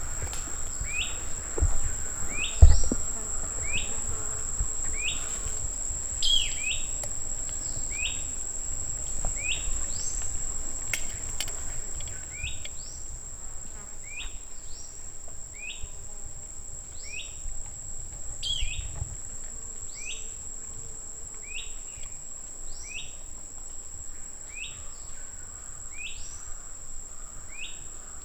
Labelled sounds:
Golden-headed Manakin (Ceratopipra erythrocephala)
- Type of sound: song
- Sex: male
- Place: Cerro Azúl, Serranía de la Lindosa, San José Del Guaviare, Guaviare, Colombia
- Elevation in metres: 220
- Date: 2016-10-22 08:30
- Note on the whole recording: Several males in lek display´s inside of secondary forest